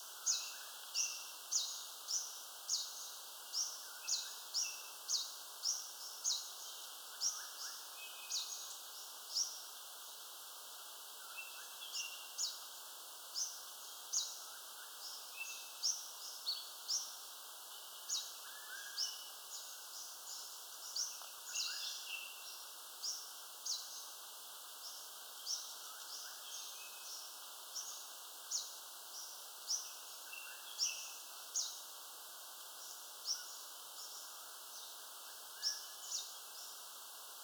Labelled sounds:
White-tailed Crested Flycatcher (Elminia albonotata)
- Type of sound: call
- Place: Dibililo camp, Mafwemiro forest, Mpwapwa, Dodoma Region, Tanzania
- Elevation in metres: 1972
- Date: 2019-06-07 08:08